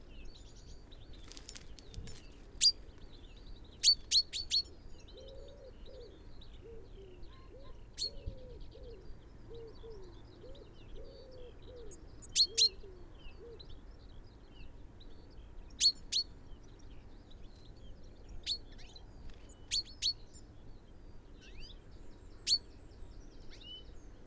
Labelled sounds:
Common Chaffinch (Fringilla coelebs)
- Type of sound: call
- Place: Ryedale District (near Weaverthorpe), North Yorkshire, England, United Kingdom
- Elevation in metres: 110
- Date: 2017-03-22 05:48
- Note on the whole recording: Chaffinch call ... not filtered ... parabolic ... background noise ... male and female present